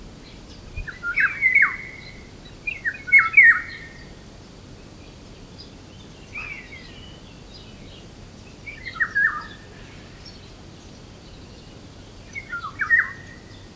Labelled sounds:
Eurasian Golden Oriole (Oriolus oriolus)
- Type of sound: song
- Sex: male
- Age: adult
- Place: Fânațe, Band, Mureș County, Romania
- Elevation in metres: 380
- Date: 2022-05-21 10:55